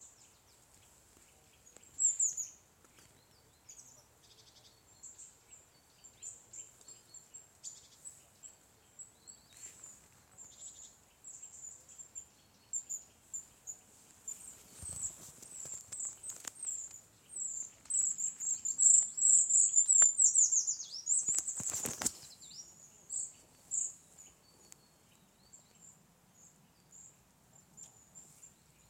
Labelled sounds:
Eurasian Treecreeper (Certhia familiaris)
- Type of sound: call, song
- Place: Kęty Stadion Hejnał (near Kęty), Oświęcim County, Lesser Poland Voivodeship, Poland
- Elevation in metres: 280
- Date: 2022-10-23 11:24
- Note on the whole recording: migrating birds in a flock, reaction to playback